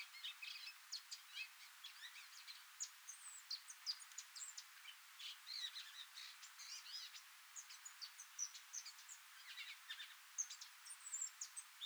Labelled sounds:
Blue-grey Gnatcatcher (Polioptila caerulea)